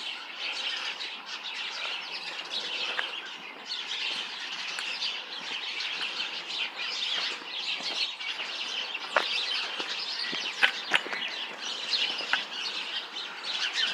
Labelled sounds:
House Sparrow (Passer domesticus)